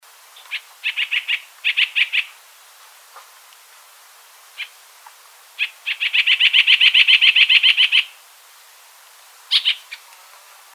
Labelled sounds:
Reunion Cuckooshrike (Lalage newtoni)
- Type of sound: call
- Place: La Roche Ecrite Nature Reserve, Réunion, France
- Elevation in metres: 1500
- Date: 2012-11-23